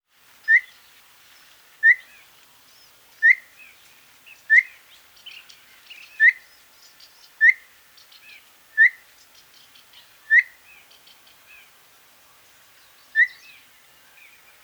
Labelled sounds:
Phainopepla (Phainopepla nitens)
- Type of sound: call
- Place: Mother Grundy Truck Trail, Jamul, San Diego County, California, United States
- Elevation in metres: 800
- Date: 2023-07-05 06:51